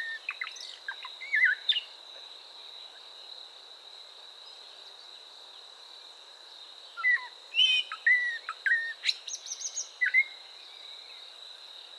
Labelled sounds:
Blue Mockingbird (Melanotis caerulescens)
- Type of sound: song